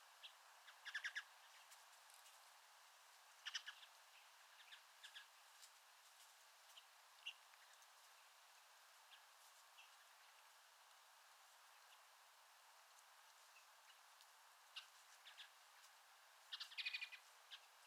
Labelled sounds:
Western Bluebird (Sialia mexicana)
- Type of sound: call